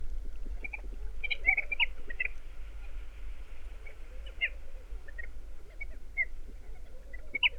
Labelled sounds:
Chestnut-bellied Sandgrouse (Pterocles exustus)
- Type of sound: call, flight call
- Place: Dhofar Governorate, Oman
- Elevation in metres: 440
- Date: 2018-11-20 08:30